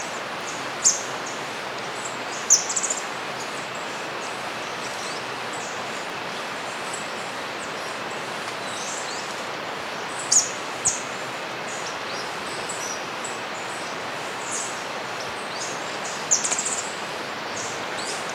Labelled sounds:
Variegated Bristle Tyrant (Pogonotriccus poecilotis)
- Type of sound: song
- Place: Yacambu NP, Lara, Venezuela
- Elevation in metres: 1300
- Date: 2000-08-04 17:00
- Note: ID certainty 80%. (Archiv. tape 115 side B track 8 seq. A)